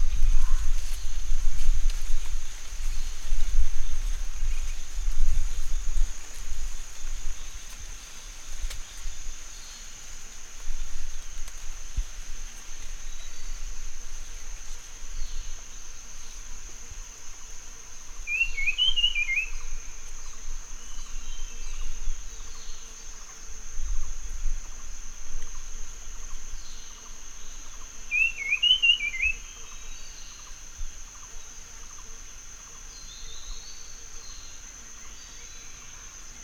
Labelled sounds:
Rufous-throated Fulvetta (Schoeniparus rufogularis)
- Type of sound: song